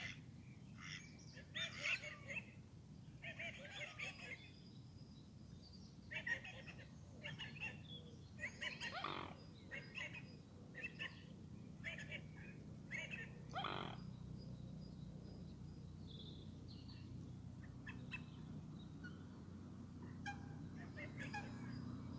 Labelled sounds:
Common Pochard (Aythya ferina)